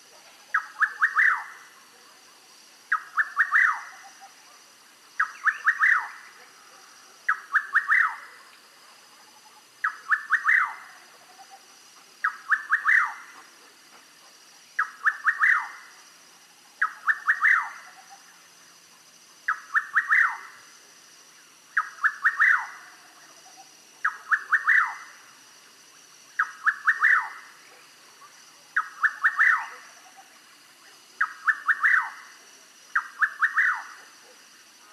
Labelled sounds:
Rufous Nightjar (Antrostomus rufus)
- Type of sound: song